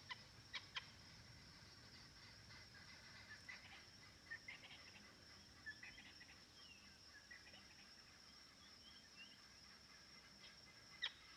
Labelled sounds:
Natal Spurfowl (Pternistis natalensis)
- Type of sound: song